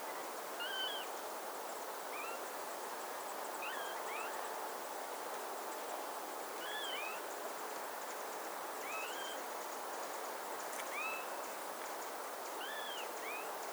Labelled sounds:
Thick-billed Miner (Geositta crassirostris)